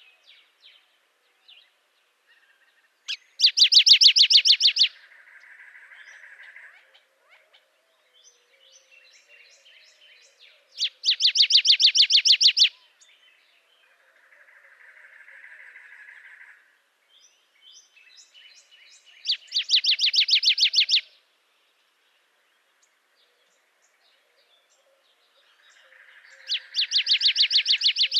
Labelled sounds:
Canyon Towhee (Melozone fusca)
- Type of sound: song